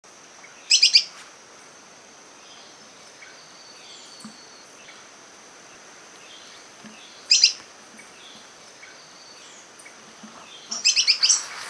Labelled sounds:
White-throated Spadebill (Platyrinchus mystaceus)
- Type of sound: song
- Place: São Francisco de Paula, FLONA, Rio Grande do Sul, Brazil
- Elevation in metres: 900
- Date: 2018-03-05 10:28